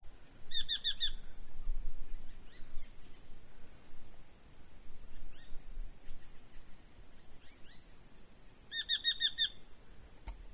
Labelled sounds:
Paramo Tapaculo (Scytalopus opacus)
- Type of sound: call
- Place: Los Nevados NP, above Manizales, Caldas, C Andes, Colombia
- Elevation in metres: 3500
- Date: 2011-07-18 08:00